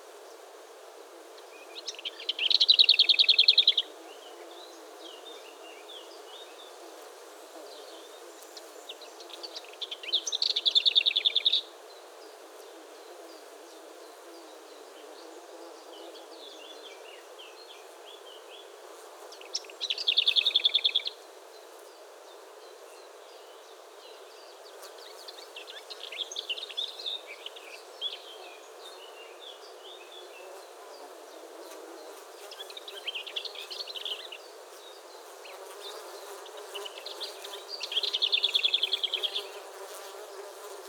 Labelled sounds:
Lesser Whitethroat (Curruca curruca)
- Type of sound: song